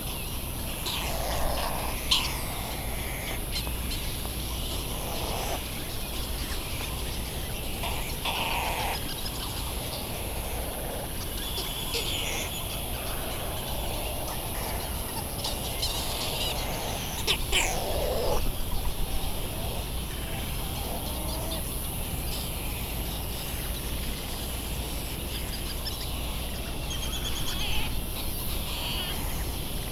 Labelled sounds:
Bonin Petrel (Pterodroma hypoleuca)